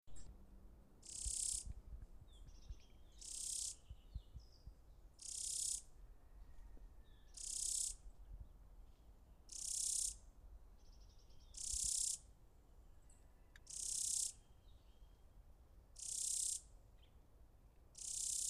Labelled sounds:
Crescent-chested Warbler (Oreothlypis superciliosa)
- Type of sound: song
- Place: Mexico city, contreras, Mexico
- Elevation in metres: 2700
- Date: 2006-04-03 08:00